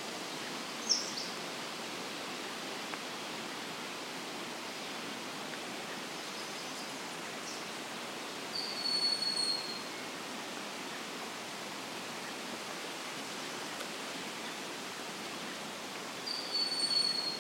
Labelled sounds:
Broad-winged Hawk (Buteo platypterus)
- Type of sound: call